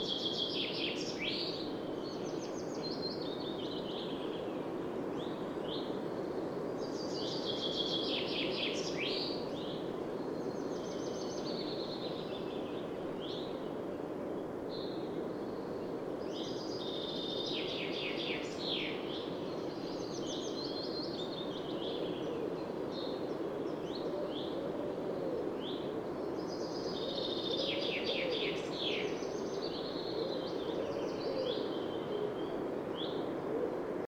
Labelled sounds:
Common Chaffinch (Fringilla coelebs)